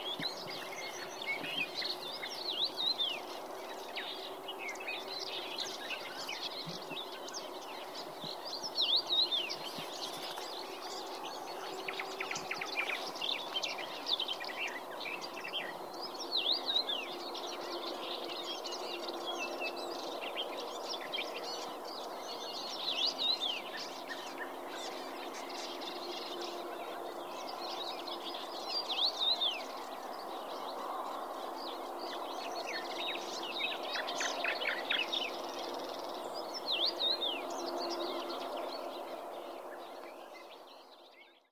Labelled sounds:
Common Rosefinch (Carpodacus erythrinus)
- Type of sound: call